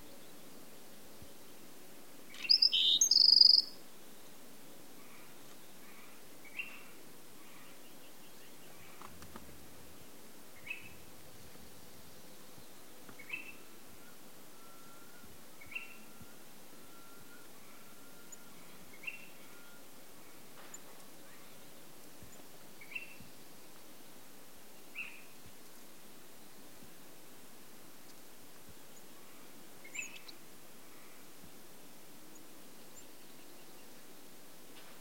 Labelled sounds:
Black-throated Sparrow (Amphispiza bilineata)
- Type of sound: song